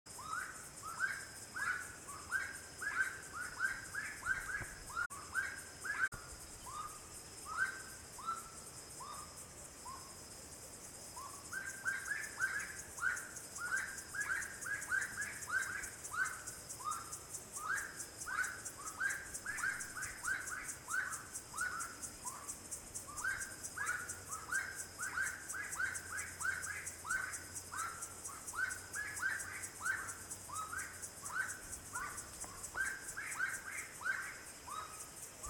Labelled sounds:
Slaty-breasted Wood Rail (Aramides saracura)
- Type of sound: call
- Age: adult
- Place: Foz do Iguaçu, Paraná, Brazil
- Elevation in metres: 220
- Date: 2020-01-11 07:11